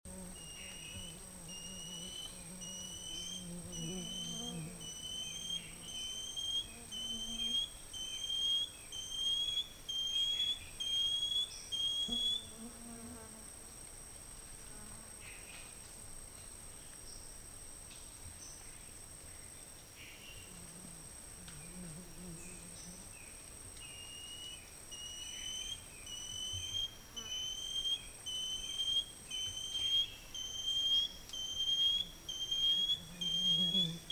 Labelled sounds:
Banded Antbird (Dichrozona cincta)